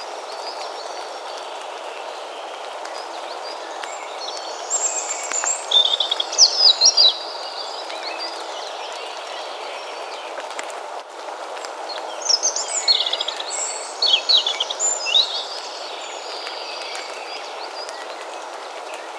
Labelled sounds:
European Robin (Erithacus rubecula)
- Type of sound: song